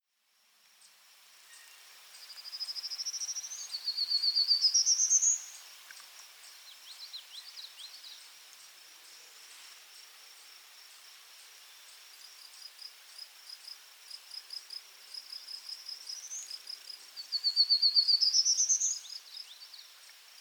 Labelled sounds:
Prairie Warbler (Setophaga discolor)
- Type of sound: song
- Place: BENNETT MEADOWS, NORTHFIELD, MA, United States
- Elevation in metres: 60
- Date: 2013-05-06 05:30